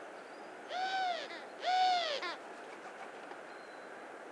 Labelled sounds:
Eurasian Collared Dove (Streptopelia decaocto)
- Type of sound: call
- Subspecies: decaocto
- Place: IJsselstein, IJsselstein, Utrecht, Netherlands
- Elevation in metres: 0
- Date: 2020-03-28 07:36
- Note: Call and wingbeats